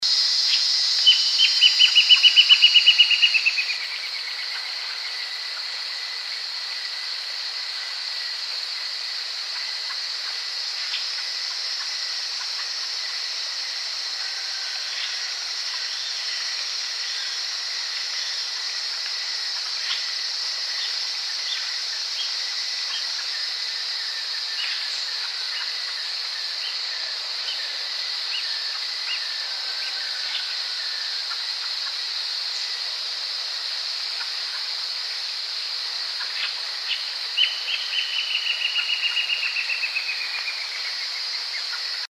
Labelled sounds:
Planalto Woodcreeper (Dendrocolaptes platyrostris)
- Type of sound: song
- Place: Rio Bonito de Cima - Nova Friburgo - RJ, Brazil
- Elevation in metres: 980
- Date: 2008-04-27 06:35